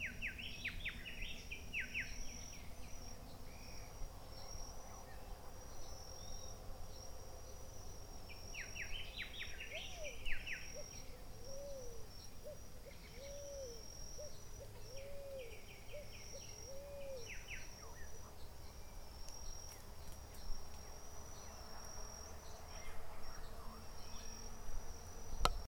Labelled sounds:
Buff-breasted Wren (Cantorchilus leucotis)